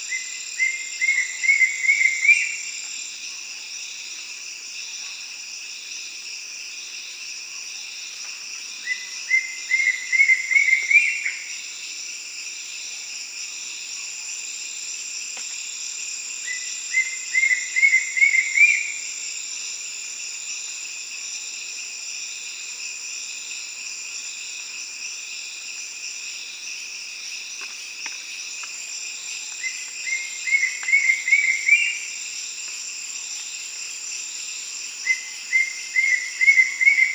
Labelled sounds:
Bright-rumped Attila (Attila spadiceus)
- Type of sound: song